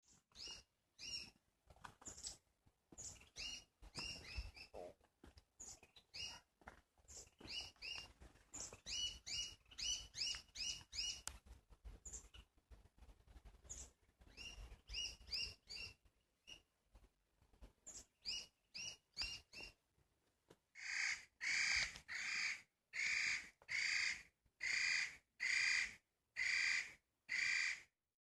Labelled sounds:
Spotted Nutcracker (Nucifraga caryocatactes)
- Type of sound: call, song
- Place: Taiwan, Hsinchu County, Taiwan Province
- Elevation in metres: 2300
- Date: 2019-08-31 14:30